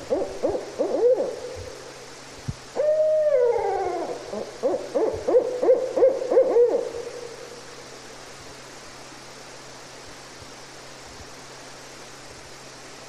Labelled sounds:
Barred Owl (Strix varia)